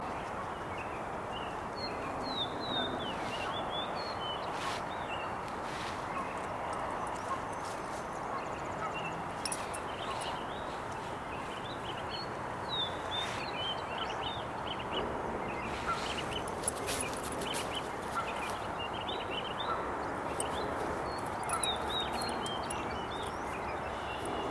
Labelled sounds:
Red Fox Sparrow (Passerella iliaca)
- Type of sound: song
- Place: Peterborough, Peterborough County, Ontario, Canada
- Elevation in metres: 220
- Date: 2015-04-29 06:30
- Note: Have already recorded migrating FOSP in this location...so this may be duplicate bird although song sounds different then prior recording. Entering so I can link to ebird because FOSP was flagged as rare today, yesterday they weren't